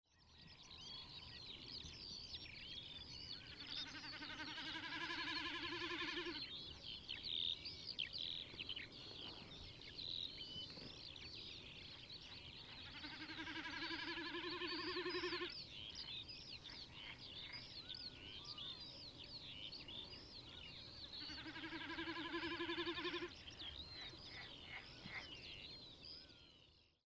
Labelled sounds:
Common Snipe (Gallinago gallinago)
- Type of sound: flight call
- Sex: male
- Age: adult
- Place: Gmina Gródek, Podlaskie Voivodeship, Poland
- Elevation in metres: 160
- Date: 2020-05-23 08:30
- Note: habitat: wet meadow